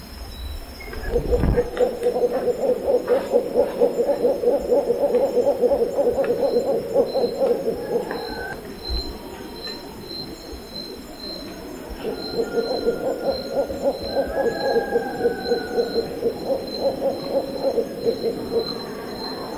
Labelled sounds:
Spotted Wood Owl (Strix seloputo)
- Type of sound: call
- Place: Sabang, Palawan, Philippines
- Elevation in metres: 110
- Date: 2015-01-29 05:00